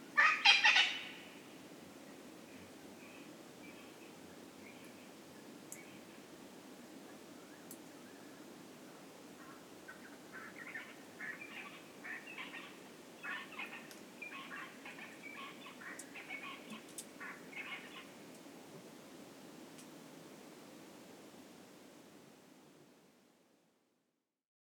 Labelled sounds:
Natal Spurfowl (Pternistis natalensis)
- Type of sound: song